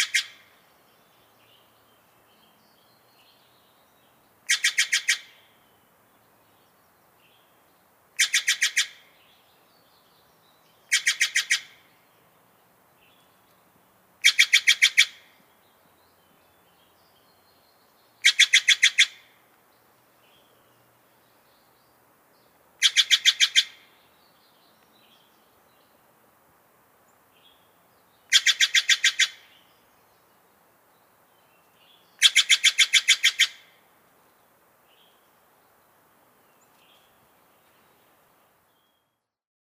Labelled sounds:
Steller's Jay (Cyanocitta stelleri)
- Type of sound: call